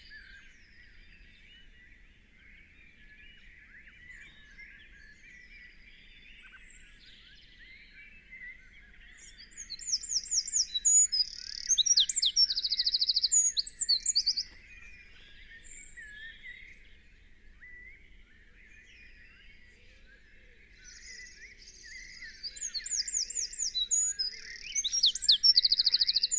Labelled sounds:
Eurasian Wren (Troglodytes troglodytes)
- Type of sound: song